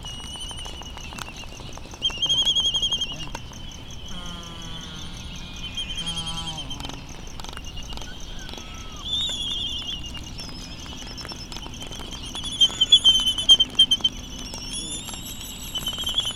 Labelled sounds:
Laysan Albatross (Phoebastria immutabilis)